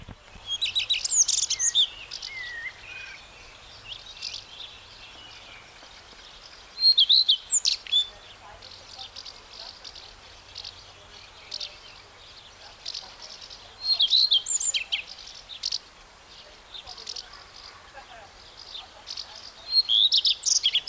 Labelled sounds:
Common Redstart (Phoenicurus phoenicurus)
- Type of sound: song
- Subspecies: phoenicurus
- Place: Basel, Basel-Stadt, Basel-Stadt, Switzerland
- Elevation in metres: 260
- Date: 2020-06-11 06:30